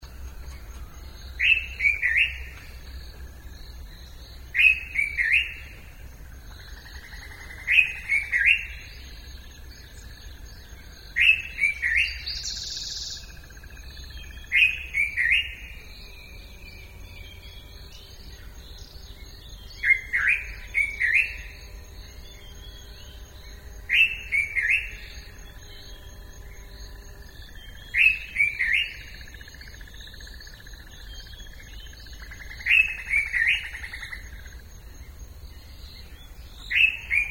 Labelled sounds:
Dark-capped Bulbul (Pycnonotus tricolor)
- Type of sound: call
- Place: Hoedspruit, South Africa
- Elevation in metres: 520
- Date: 2009-11-22 07:20